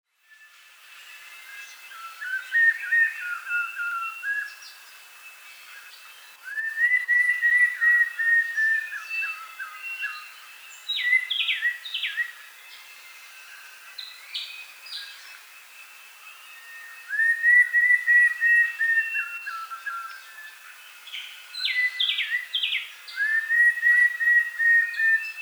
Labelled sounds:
Blue-shouldered Robin-Chat (Cossypha cyanocampter)
- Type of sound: song
- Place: Budongo Forest, Uganda
- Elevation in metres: 1100
- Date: 2015-03-14 07:37
- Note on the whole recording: One individual singing from dense understorey. Habitat: secondary evergreen forest